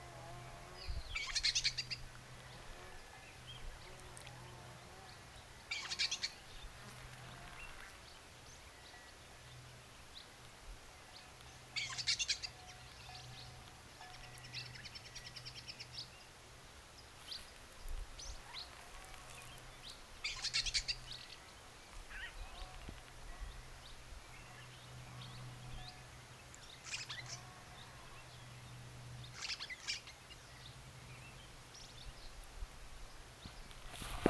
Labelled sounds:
Gurney's Sugarbird (Promerops gurneyi)
- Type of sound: call